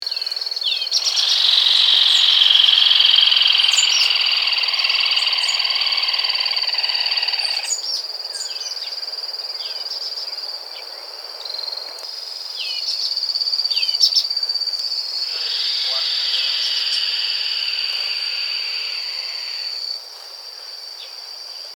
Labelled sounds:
White-throated Crake (Laterallus albigularis)
- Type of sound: song
- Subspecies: albigularis
- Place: Buenaventura Reserve, El Oro, Ecuador
- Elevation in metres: 900
- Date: 2007-12-30 09:35